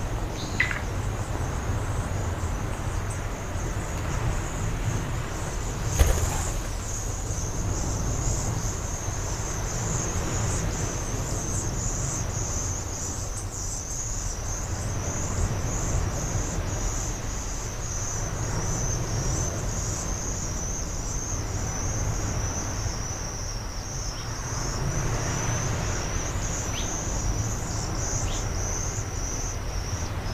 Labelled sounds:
White-rumped Swift (Apus caffer)
- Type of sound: begging call, call
- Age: juvenile
- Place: zona de playa, algeciras, cádiz, andalucía, Spain
- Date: 2016-07-24
- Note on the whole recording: Toma 7 de un nido de vencejo cafre en un bunquer militar avandonado de una playa tranquila. Los adultos usurparon el nido a una pareja de golondrina dáurica. Sesión de ceba de los pollos con vocalizaciones del adulto